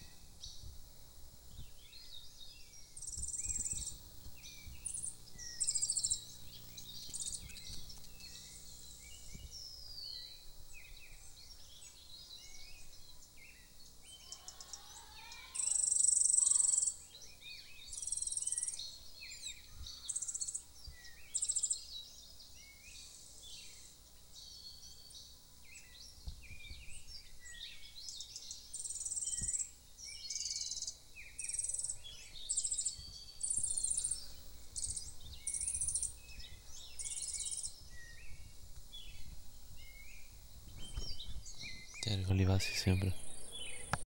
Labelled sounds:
Yellow-faced Grassquit (Tiaris olivaceus)
- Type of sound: song